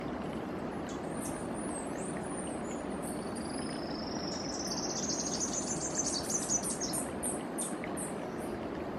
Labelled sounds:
Three-striped Warbler (Basileuterus tristriatus)
- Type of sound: song
- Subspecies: baezae
- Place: San Francisco, Putumayo, Colombia
- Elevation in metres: 1800
- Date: 2015-10-31 10:00